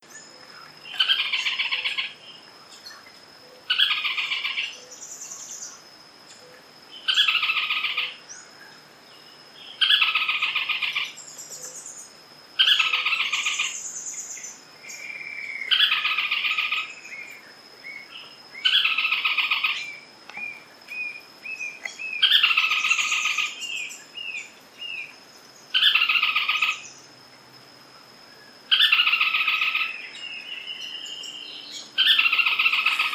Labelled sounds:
White-eyed Foliage-gleaner (Automolus leucophthalmus)
- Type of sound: song
- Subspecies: sulphurascens
- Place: Taquaral de Goiás, Taquaral de Goiás, Goiás, Brazil
- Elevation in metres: 750
- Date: 2022-04-14 8:16